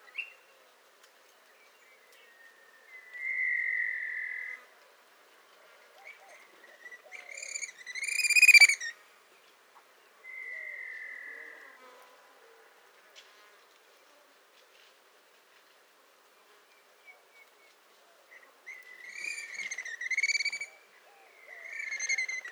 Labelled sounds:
Montezuma Quail (Cyrtonyx montezumae)